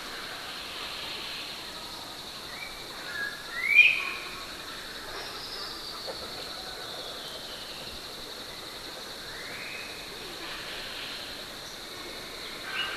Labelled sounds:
Tanzanian Illadopsis (Illadopsis distans)